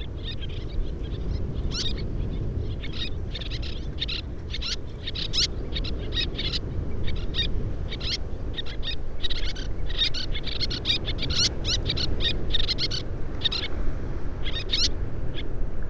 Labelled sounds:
Little Tern (Sternula albifrons)
- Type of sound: flight call